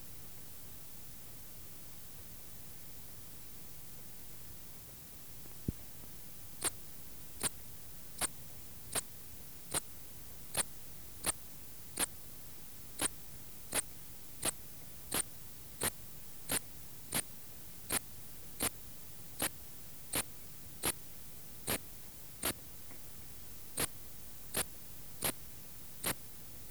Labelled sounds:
Eupholidoptera tucherti
- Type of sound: calling song
- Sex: male
- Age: adult
- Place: Mugla, unterhalb Bayir(koy) (ca. 17 km sw Marmaris) (28° 8' E, 36° 43' N), coll. K.-G. Heller, location: loc_HEL00009, Turkey
- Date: 2000-07-01
- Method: studio recording
- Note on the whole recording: original filename: EUTU0003.wav